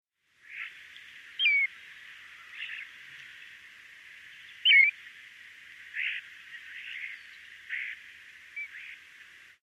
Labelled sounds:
European Golden Plover (Pluvialis apricaria)